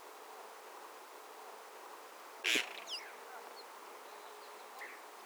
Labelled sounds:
Atlas Wheatear (Oenanthe seebohmi)
- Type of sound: call
- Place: Oukaimeden, Morocco
- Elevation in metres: 2700
- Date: 2024-03-16 09:00